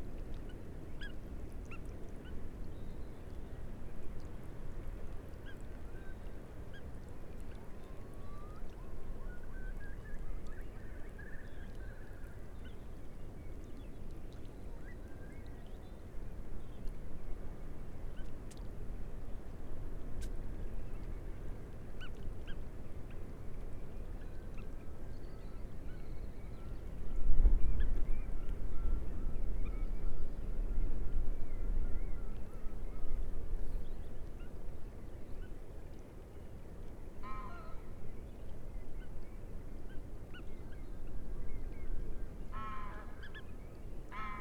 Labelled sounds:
Common Redshank (Tringa totanus)